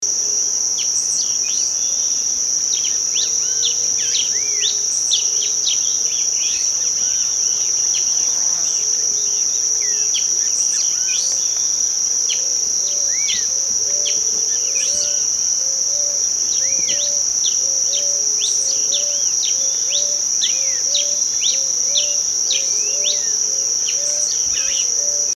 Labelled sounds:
Grey Pileated Finch (Coryphospingus pileatus)
- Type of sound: song
- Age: adult
- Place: Canas, State of São Paulo, Brazil
- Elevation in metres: 500
- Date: 2022-01-02 07:00